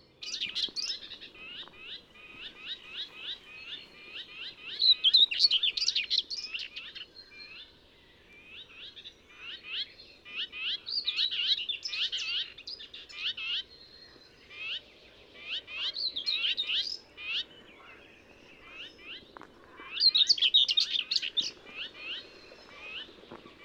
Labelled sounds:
Common Whitethroat (Curruca communis)
- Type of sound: song